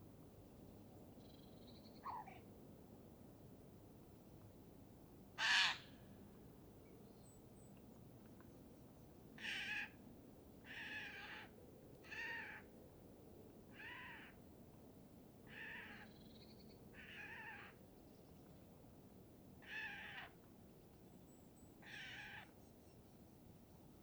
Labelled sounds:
Eurasian Jay (Garrulus glandarius)
- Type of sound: call